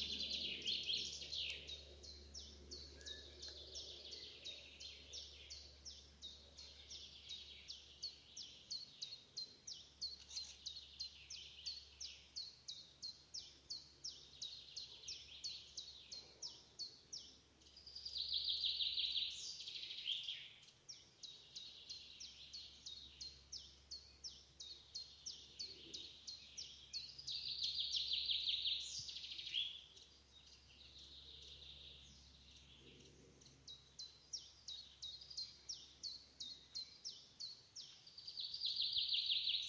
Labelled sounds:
Common Chiffchaff (Phylloscopus collybita)
- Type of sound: song